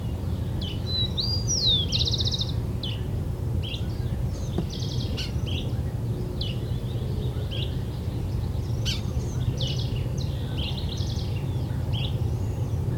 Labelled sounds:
Rufous-collared Sparrow (Zonotrichia capensis)
- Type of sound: song
- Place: Victoria, Entre Ríos, Argentina
- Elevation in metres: 10
- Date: 2018-10-15 08:30